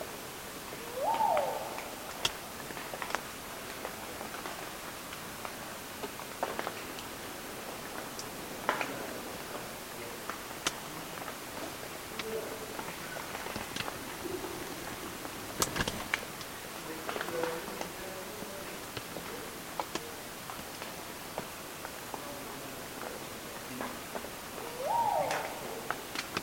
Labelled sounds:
African Wood Owl (Strix woodfordii)
- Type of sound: call
- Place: Dibililo camp, Mafwemiro forest, Mpwapwa, Dodoma Region, Tanzania
- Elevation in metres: 1972
- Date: 2019-06-23 05:40